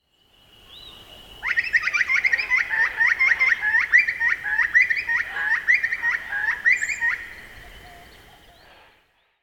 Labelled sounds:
Grey Butcherbird (Cracticus torquatus)
- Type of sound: call
- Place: Genowlan Rd, Glen Alice, New South Wales, Australia
- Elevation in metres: 320
- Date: 2013-11-21 10:30
- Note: Long cackle